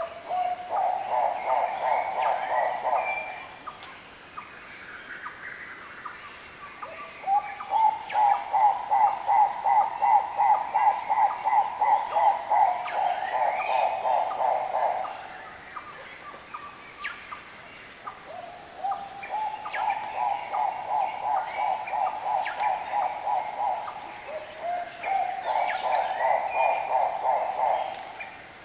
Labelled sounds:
Livingstone's Turaco (Tauraco livingstonii)
- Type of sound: song